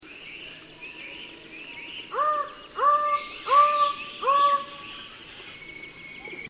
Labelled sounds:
Twelve-wired Bird-of-paradise (Seleucidis melanoleucus)
- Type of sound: call
- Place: Taja, Papua, Indonesia
- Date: 2009-08-05